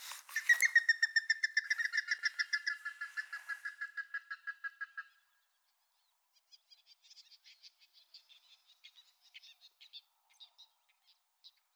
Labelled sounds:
Plumbeous Ibis (Theristicus caerulescens)
- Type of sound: call, duet
- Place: Barra do Quaraí, Rio Grande do Sul, Brazil
- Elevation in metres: 50
- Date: 2023-07-27